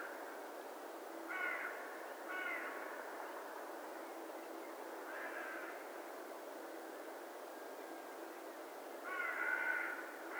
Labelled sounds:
Carrion Crow (Corvus corone)
- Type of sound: call